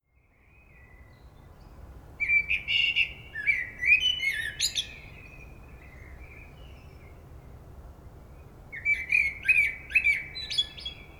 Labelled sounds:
Common Blackbird (Turdus merula)
- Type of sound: song
- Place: Ozzano dell'Emilia, Città Metropolitana di Bologna, Emilia-Romagna, Italy
- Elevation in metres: 180
- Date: 2016-02-22 05:30